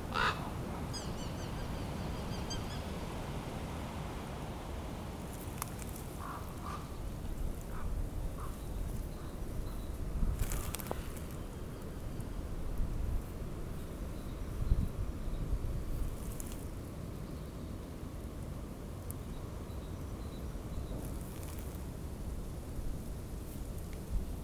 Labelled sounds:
Northern Raven (Corvus corax)